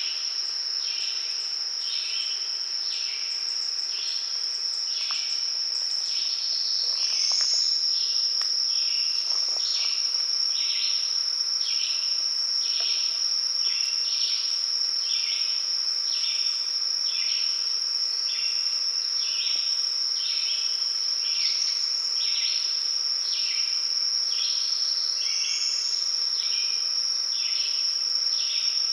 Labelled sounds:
Red-eyed Vireo (Vireo olivaceus)
- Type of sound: song